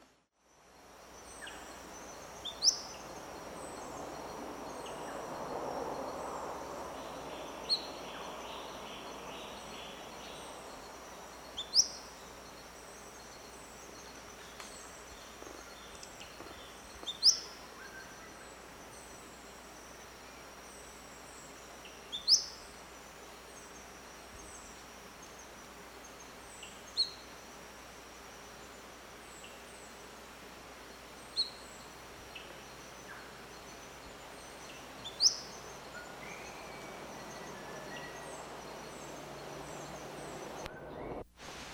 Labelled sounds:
Mistletoebird (Dicaeum hirundinaceum)
- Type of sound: call